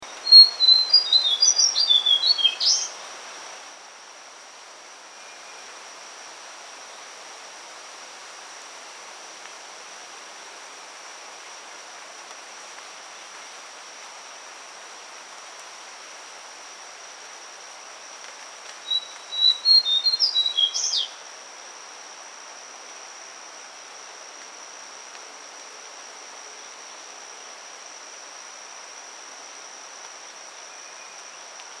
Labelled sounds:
Lesser Shortwing (Brachypteryx leucophris)
- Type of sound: song
- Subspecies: carolinae
- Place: Hong Kong, Tai Po District, New Territories, China
- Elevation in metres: 240
- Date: 2013-11-09 07:39